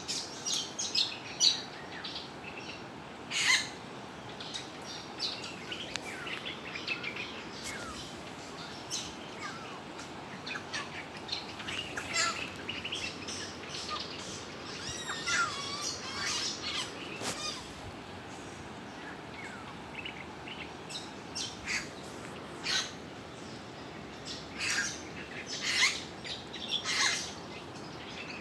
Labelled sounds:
Helmeted Friarbird (Philemon buceroides)
- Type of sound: call
- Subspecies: gordoni
- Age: adult
- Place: Nightcliff, Darwin Municipality, Northern Territory, Australia
- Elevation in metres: 10
- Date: 2023-01-15 07:48
- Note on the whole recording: vocalisations of bird interacting in mangroves beside mudflat; some squeaky plaintive vocalisations (e.g. 0:45) seem to be from immature or subadult towards adult